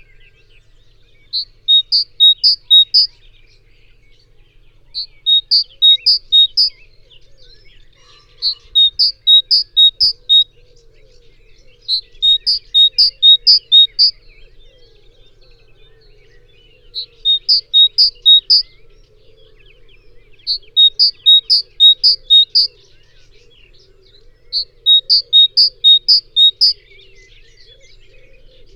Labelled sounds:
Great Tit (Parus major)
- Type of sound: song